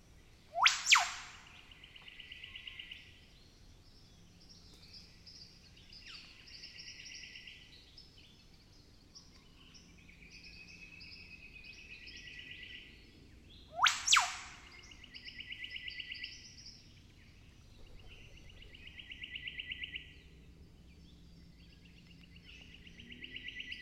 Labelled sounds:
Eastern Whipbird (Psophodes olivaceus)